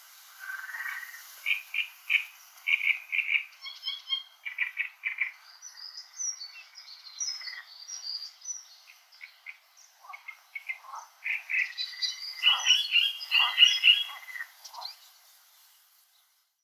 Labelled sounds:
Great Reed Warbler (Acrocephalus arundinaceus)
- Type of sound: song